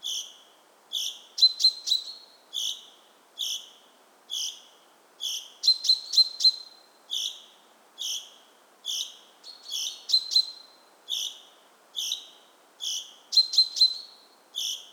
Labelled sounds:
Common Chaffinch (Fringilla coelebs)